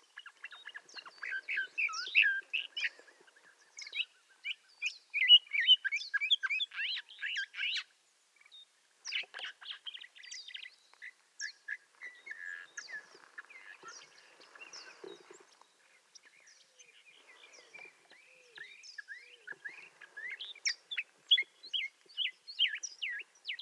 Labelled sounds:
Northern Mockingbird (Mimus polyglottos)
- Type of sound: song